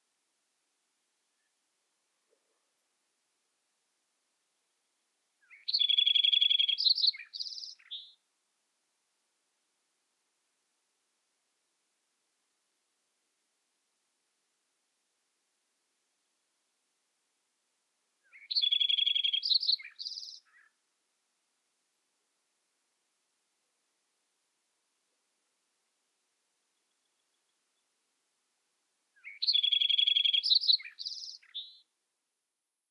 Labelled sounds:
Lincoln's Sparrow (Melospiza lincolnii)
- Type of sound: song